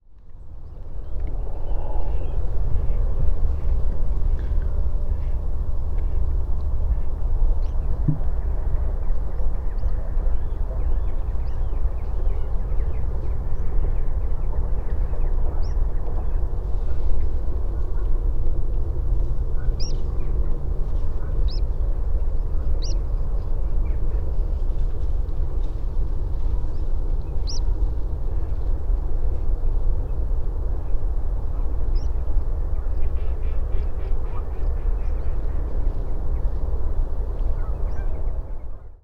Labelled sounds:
Water Pipit (Anthus spinoletta)
- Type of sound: flight call
- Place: Laundry Lane (Brading Marsh RSPB), Isle of Wight, England, United Kingdom
- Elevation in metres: 0
- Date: 2021-11-29 14:30